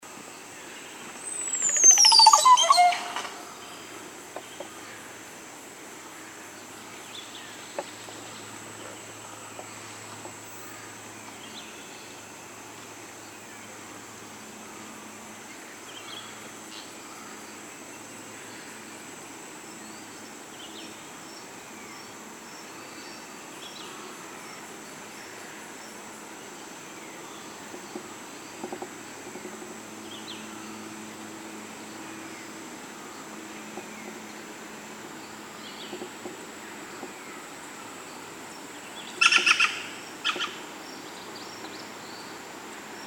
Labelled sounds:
Green Oropendola (Psarocolius viridis)
- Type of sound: song
- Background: unidentified parrots (?)
- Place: Floresta Nacional do Tapajós, km67, Brazil
- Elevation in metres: 150
- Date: 2000-11-25 08:50
- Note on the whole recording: terra firme forest - natural song of bird displaying in tall (c.25m) tree with nests, beside road